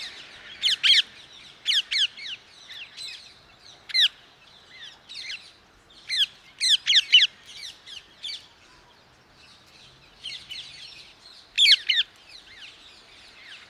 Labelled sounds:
Rose-ringed Parakeet (Psittacula krameri)
- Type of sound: call